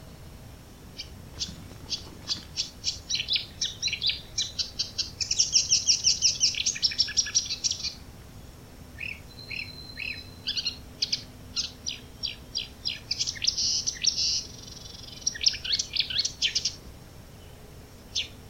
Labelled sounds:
Marsh Warbler (Acrocephalus palustris)
- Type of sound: song